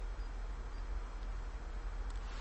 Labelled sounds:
Short-toed Treecreeper (Certhia brachydactyla)
- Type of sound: call
- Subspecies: brachydactyla
- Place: Gmina Kęty (near Kęty), Oświęcim County, Lesser Poland Voivodeship, Poland
- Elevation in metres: 280
- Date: 2021-12-20 14:30